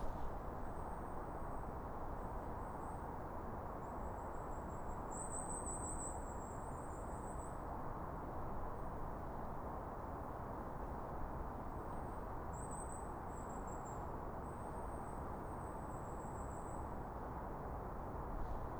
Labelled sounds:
Goldcrest (Regulus regulus)
- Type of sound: call
- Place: Bernwood Forest, Buckinghamshire, England, United Kingdom
- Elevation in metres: 80
- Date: 2022-11-14 16:17
- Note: Bird high in the canopy. No edits